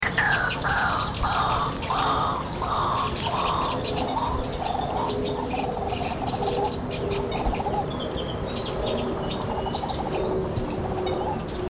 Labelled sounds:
Black-browed Reed Warbler (Acrocephalus bistrigiceps)
- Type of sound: song
- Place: Asian Institute of Technology (AIT) campus, Thailand
- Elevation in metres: 6
- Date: 1997-04-14